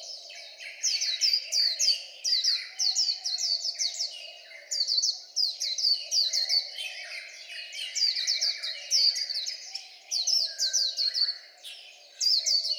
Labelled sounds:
Swinhoe's White-eye (Zosterops simplex)
- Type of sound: dawn song